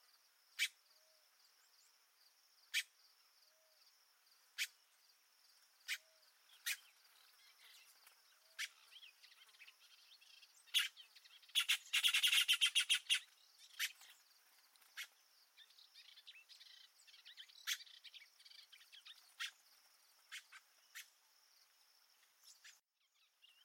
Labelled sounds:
White-billed Buffalo Weaver (Bubalornis albirostris)
- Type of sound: call